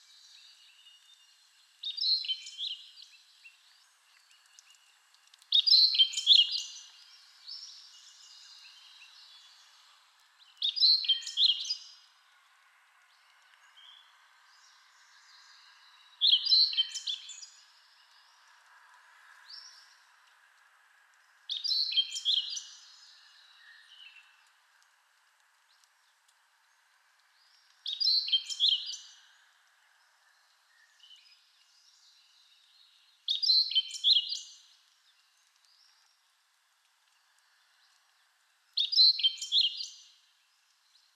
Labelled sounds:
Orange-billed Nightingale-Thrush (Catharus aurantiirostris)
- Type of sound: song